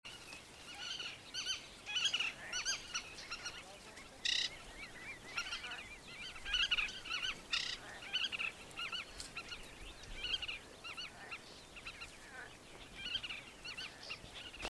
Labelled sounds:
Collared Pratincole (Glareola pratincola)
- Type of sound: call
- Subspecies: pratincola
- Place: Lake Bilikol, Kazakhstan
- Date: 2009-05-04 10:00